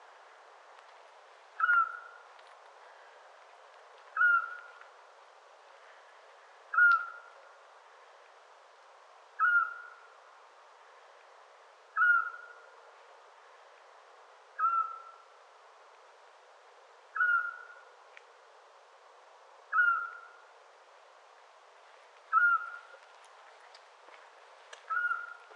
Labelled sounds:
Eurasian Scops Owl (Otus scops)
- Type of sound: song
- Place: Lelystad, Lelystad, Flevoland, Netherlands
- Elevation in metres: 0
- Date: 2022-05-24 23:20